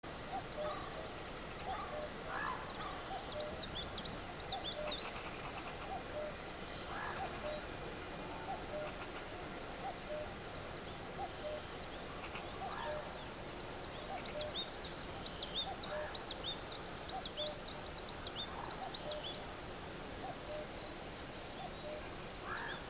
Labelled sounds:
Common Chiffchaff (Phylloscopus collybita)
- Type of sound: call, song
- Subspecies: tristis
- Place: Khonuu, Momskiy Natsional'nyy Ulus, Respublika Sakha (Yakutiya), Russian Federation
- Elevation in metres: 200
- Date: 2021-06-07 11:30